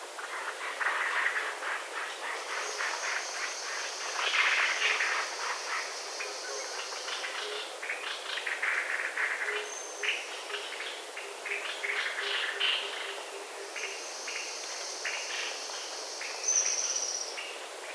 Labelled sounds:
Placid Greenbul (Phyllastrephus placidus)
- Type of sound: call
- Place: Dibililo camp, Mafwemiro forest, Mpwapwa, Dodoma Region, Tanzania
- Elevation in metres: 1972
- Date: 2019-06-12 06:37